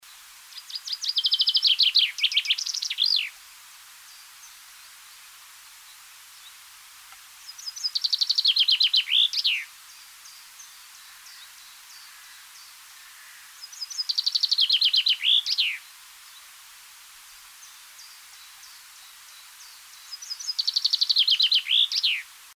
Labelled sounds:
Common Chaffinch (Fringilla coelebs)
- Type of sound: song
- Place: Garmisch-Partenkirchen (near Murnau), Oberbayern, Bayern, Germany
- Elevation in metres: 600
- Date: 2017-05-23 08:00